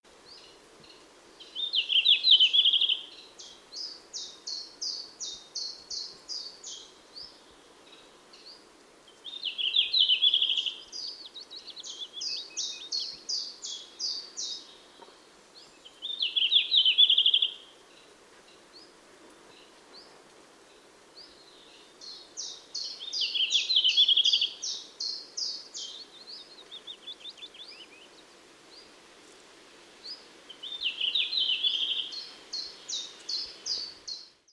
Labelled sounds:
Red-flanked Bluetail (Tarsiger cyanurus)
- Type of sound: song
- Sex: male
- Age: adult
- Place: Flatanger kommune, Trøndelag, Norway
- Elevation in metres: 200
- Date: 2020-06-18 14:00